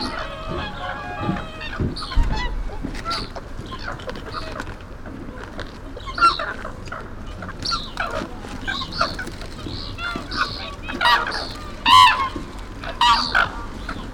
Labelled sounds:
Red-crowned Crane (Grus japonensis)
- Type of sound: call